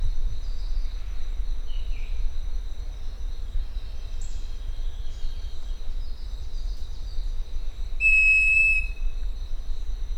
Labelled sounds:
Brown-winged Schiffornis (Schiffornis turdina)
- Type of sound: call
- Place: Macarani, Bahia, Brazil
- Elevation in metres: 320
- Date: 2016-09-21 09:00